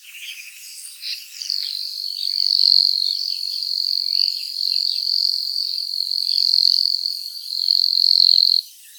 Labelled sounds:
Savi's Warbler (Locustella luscinioides)
- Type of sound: song
- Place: Saint-Gilles, Gard, Occitanie, France
- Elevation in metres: 0
- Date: 2017-03-26 17:00